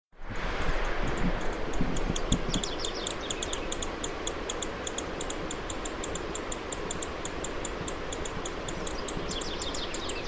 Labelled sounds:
Purple-throated Sunangel (Heliangelus viola)
- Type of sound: call
- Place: Quebrada Honda, Chotas, Cajamarca, Peru
- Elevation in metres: 2800
- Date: 2008-08-14 9:46